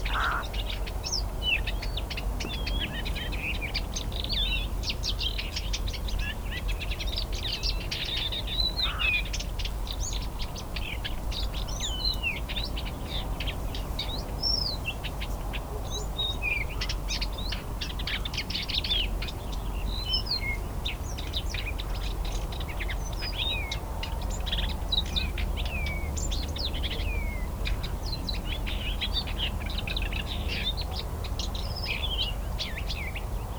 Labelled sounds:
Blyth's Reed Warbler (Acrocephalus dumetorum)
- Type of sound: song